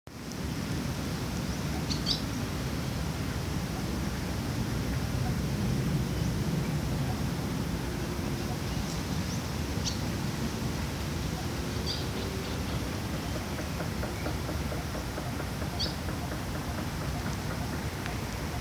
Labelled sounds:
Barn Swallow (Hirundo rustica)
- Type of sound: flight call
- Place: Tambon Sai Ma, Amphoe Mueang Nonthaburi, Chang Wat Nonthaburi, Thailand
- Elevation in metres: 10
- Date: 2017-12-19 9:00
- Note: flying very low